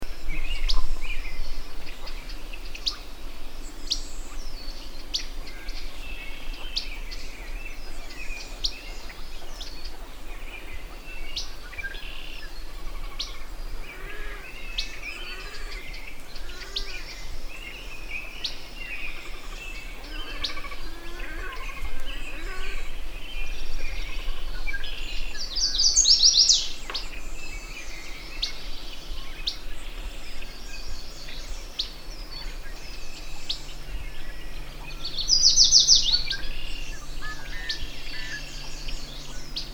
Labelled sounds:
Least Flycatcher (Empidonax minimus)
- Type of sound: call
- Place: 3 km south of Fishing Lake, SK, Canada
- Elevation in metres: 3
- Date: 2013-07-01 21:21
- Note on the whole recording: sacr calls in background Recorded on a Marantz PMD661